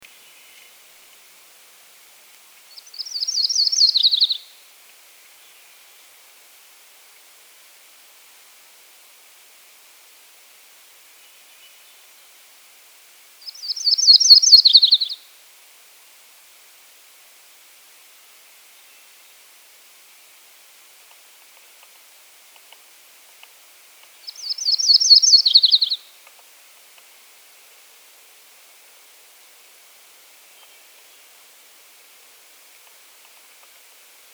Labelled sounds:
Myrtle Warbler (Setophaga coronata)
- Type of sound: song
- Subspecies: hooveri
- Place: Denali Wilderness Within Denali National Park, Denali, Alaska (approx location), United States
- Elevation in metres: 600
- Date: 2015-05-29 13:20
- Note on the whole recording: Different bird to XC353591